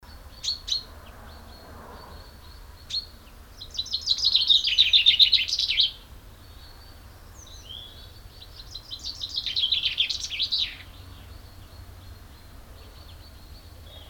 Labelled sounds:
Common Chaffinch (Fringilla coelebs)
- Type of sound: call, song
- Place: Ryedale District (near West Lutton), North Yorkshire, England, United Kingdom
- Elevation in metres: 100
- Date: 2010-02-20 07:40